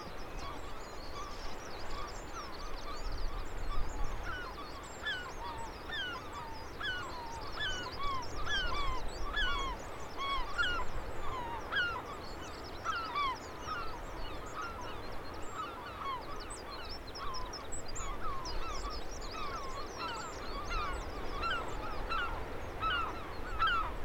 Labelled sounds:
European Herring Gull (Larus argentatus)